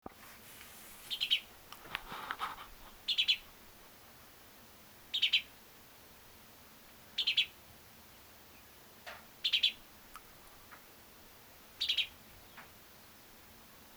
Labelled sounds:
Southern Grey-headed Sparrow (Passer diffusus)
- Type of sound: call
- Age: adult
- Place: Sandymountpark berghut, Fauresmith, Free State, South Africa
- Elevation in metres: 1500
- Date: 2022-09-13 18:00